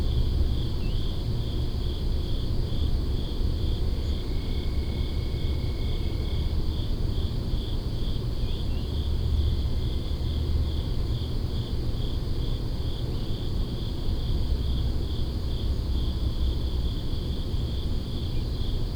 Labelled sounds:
Veery (Catharus fuscescens)
- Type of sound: nocturnal flight call
- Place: Elkins Park, PA, United States
- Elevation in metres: 60
- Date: 2023-09-15 03:24